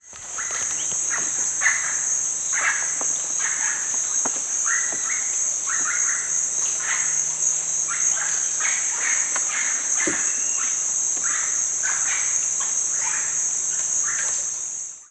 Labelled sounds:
Russet-backed Oropendola (Psarocolius angustifrons)
- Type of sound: call
- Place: Sacha Lodge, Sucumbios, Ecuador
- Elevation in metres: 240
- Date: 2019-01-22 14:20